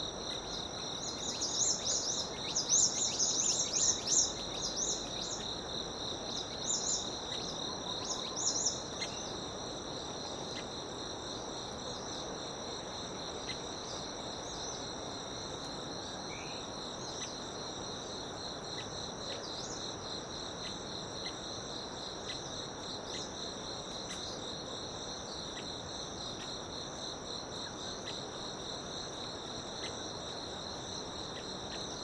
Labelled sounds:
Grey-chinned Minivet (Pericrocotus solaris)
- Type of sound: flight call